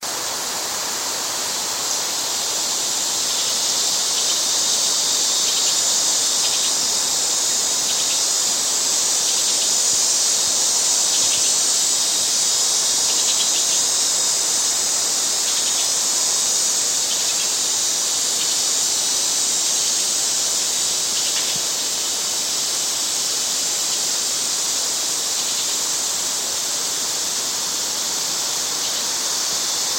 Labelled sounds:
Orchard Oriole (Icterus spurius)
- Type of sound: call
- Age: juvenile
- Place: Rockefeller State Park Preserve, Sleepy Hollow, New York, United States
- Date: 2013-07-31 10:00